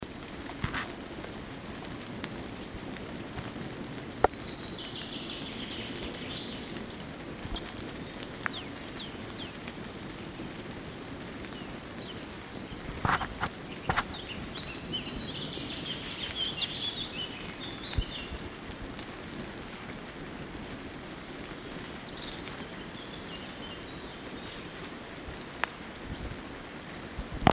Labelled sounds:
Marsh Tit (Poecile palustris)
- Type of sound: call
- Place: Swalmen, Roermond, Limburg, Netherlands
- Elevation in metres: 40
- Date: 2017-06-28 07:55
- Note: It was raining slightly. The recording is not modified. The bird was hiding in the bush/tree between one and four meters from the ground. The bird was approximately at 5 mtrs distance. I saw the bird and it looked like a Marsh Tit (Poecile palustris)/Willow Tit (Poecile montanus). I have the impression that one can hear at least twice the call of a Marsh Tit (Poecile palustris). Poecile palustris: 00:09, 00:10, 00:17, 00:18; Regulus regulus: 00:03 - 00:05; Periparus ater: from 00:17; Lophophanes cristatus: 00:21, 00:22, 00:26, 00:27; Fringilla coelebs: 00:04 - 00:06; Sylvia atricapilla: 00:14 - 00:18, 00:23 - 00:24